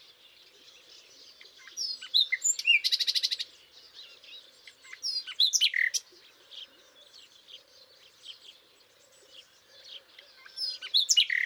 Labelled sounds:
Common Nightingale (Luscinia megarhynchos)
- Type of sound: song